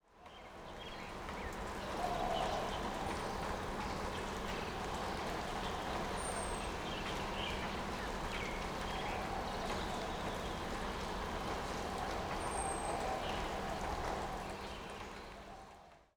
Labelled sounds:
Pale Thrush (Turdus pallidus)
- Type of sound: call
- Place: Tianlin Community, Shanghai, China
- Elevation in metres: 10
- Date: 2024-03-05 08:39
- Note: unattended recording, urban habitat, light rain high-pitched calls at 8-9kHz, most likely ID